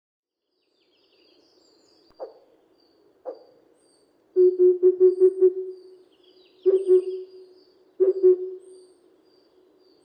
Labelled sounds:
Oriental Cuckoo (Cuculus optatus)